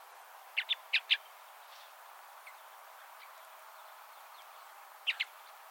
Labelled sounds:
Brown-capped Rosy Finch (Leucosticte australis)
- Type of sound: call
- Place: Crested Butte, Gunnison County, Colorado, United States
- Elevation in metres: 3000
- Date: 2019-04-14 10:00